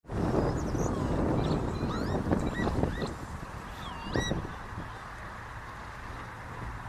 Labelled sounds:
Northern Lapwing (Vanellus vanellus)
- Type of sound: song
- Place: Genneper Parken, Eindhoven, Noord-Brabant, Netherlands
- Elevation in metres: 20
- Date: 2019-04-19 16:30